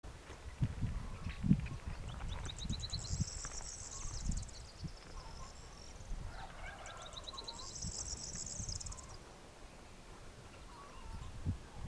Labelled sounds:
Corn Bunting (Emberiza calandra)
- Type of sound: song
- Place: Büzeyir, Lerik, Ardabil Province, Azerbaijan
- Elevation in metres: 1500
- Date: 2019-04-12 07:30